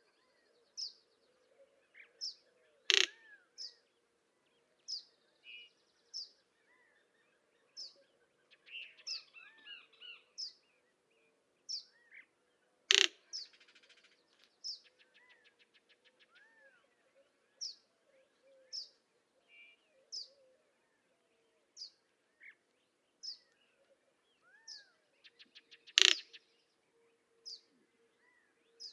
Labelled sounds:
Greater Roadrunner (Geococcyx californianus)
- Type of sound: bill rattle